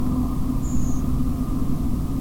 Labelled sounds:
Redwing (Turdus iliacus)
- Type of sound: nocturnal flight call
- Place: Great Britain (near Filey), North Yorkshire, England, United Kingdom
- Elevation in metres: 40
- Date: 2021-03-24 01:00